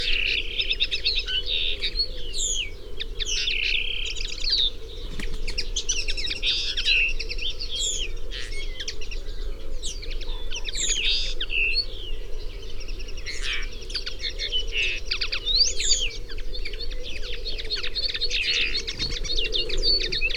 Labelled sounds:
Common Linnet (Linaria cannabina)
- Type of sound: song
- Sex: male
- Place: Ryedale District (near Helperthorpe), North Yorkshire, England, United Kingdom
- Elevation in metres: 80
- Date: 2009-05-16 05:06